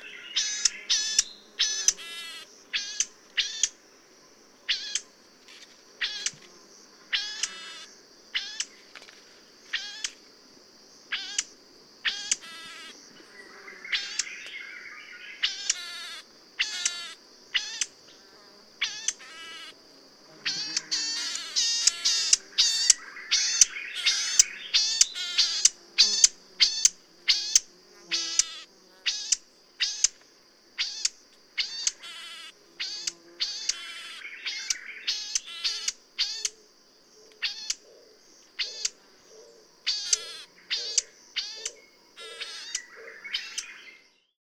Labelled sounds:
Grey-backed Camaroptera (Camaroptera brevicaudata)
- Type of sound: call